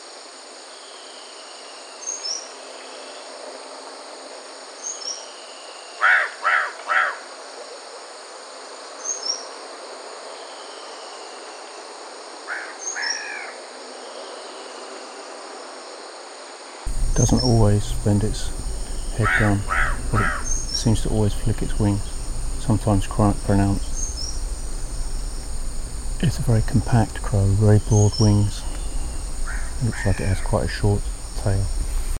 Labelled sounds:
Small Crow (Corvus samarensis)
- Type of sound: call